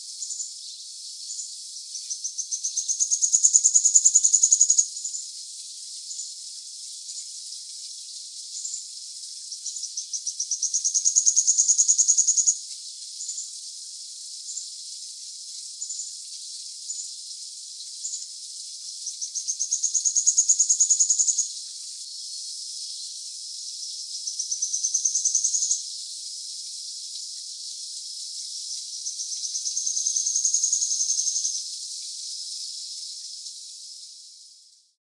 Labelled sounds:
Sharp-tailed Streamcreeper (Lochmias nematura)
- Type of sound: song